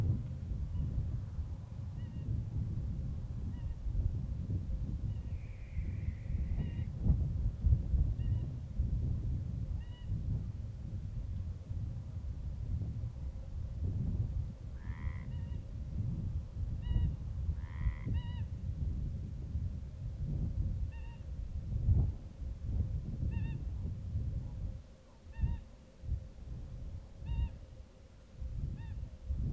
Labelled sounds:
Eurasian Coot (Fulica atra)
- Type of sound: call, flight call
- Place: Vale Gonçalinho, Castro Verde, Beja, Portugal
- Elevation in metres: 190
- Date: 2019-02-28 22:30
- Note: NFC protocol. Resembles Anser anser. Any comments on the ID are welcome